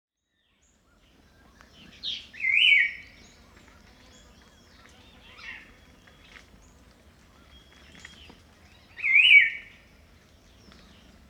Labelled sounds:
Chestnut-crowned Laughingthrush (Trochalopteron erythrocephalum)
- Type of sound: song
- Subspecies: kali
- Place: Shivapuri National Park, Kathmandu, Bagmati Province, Nepal
- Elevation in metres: 2400
- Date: 2023-03-14 09:30